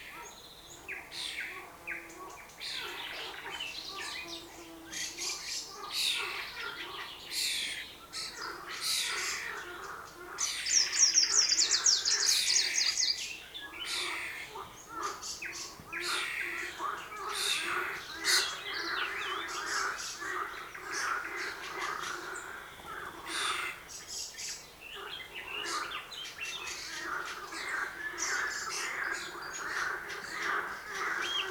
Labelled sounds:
Common Starling (Sturnus vulgaris)
- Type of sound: call